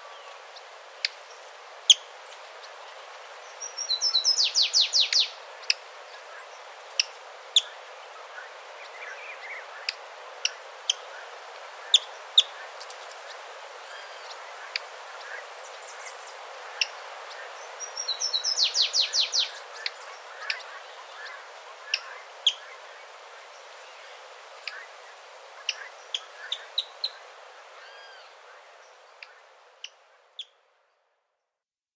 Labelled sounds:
Pearly-vented Tody-Tyrant (Hemitriccus margaritaceiventer)
- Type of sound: call